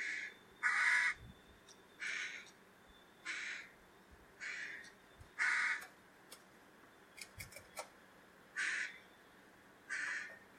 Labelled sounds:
Hooded Crow (Corvus cornix)